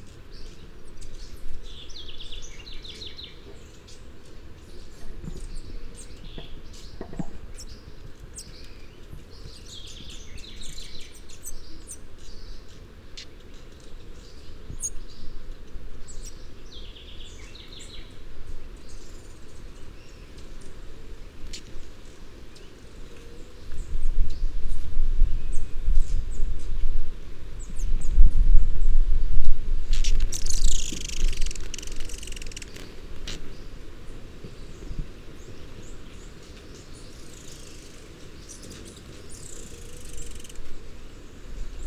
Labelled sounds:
Ruby-topaz Hummingbird (Chrysolampis mosquitus)